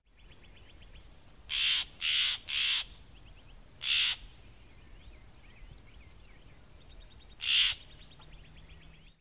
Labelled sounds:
Florida Scrub Jay (Aphelocoma coerulescens)
- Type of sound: song
- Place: Lake Wales Ridge State Forest, Polk Co., Florida, United States
- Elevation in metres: 30
- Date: 2016-05-01 07:35
- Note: Single bird singing with 4 other birds in area. Sitting on an oak about 12 feet high. Open sand visible